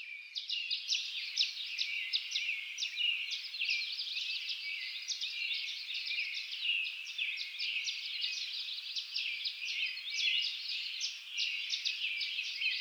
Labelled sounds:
Violet-green Swallow (Tachycineta thalassina)
- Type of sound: flight call